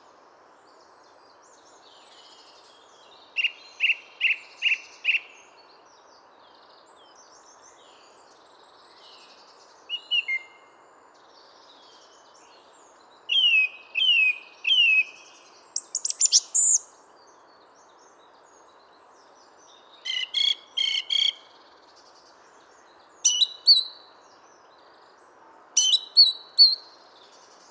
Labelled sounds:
Song Thrush (Turdus philomelos)
- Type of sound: song